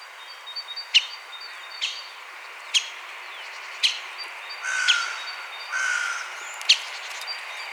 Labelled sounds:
Syrian Woodpecker (Dendrocopos syriacus)
- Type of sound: flight call
- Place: Okęcie Business Park 01 (near Warszawa), Warszawa, mazowieckie, Poland
- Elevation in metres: 110
- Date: 2019-03-24 07:00